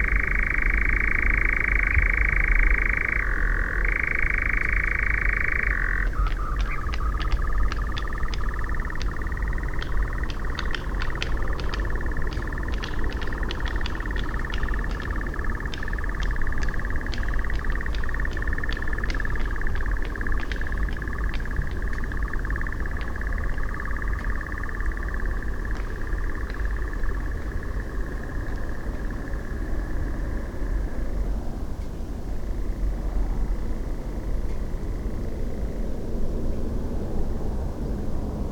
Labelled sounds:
European Nightjar (Caprimulgus europaeus)
- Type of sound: song